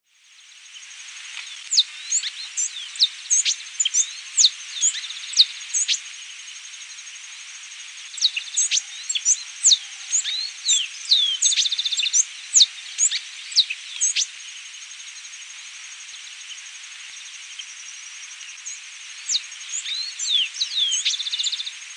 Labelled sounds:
Grey-throated Warbling Finch (Microspingus cabanisi)
- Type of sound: song
- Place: Otamendi, Campana, Buenos Aires, Argentina
- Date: 2001-11-21